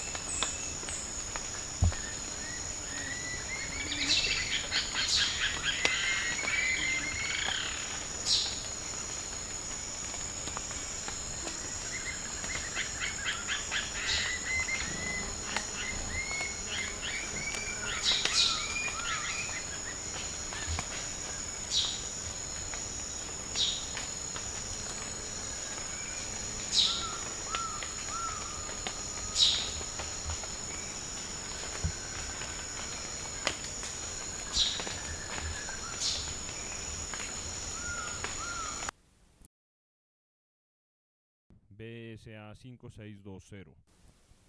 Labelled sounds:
Bronzy Jacamar (Galbula leucogastra)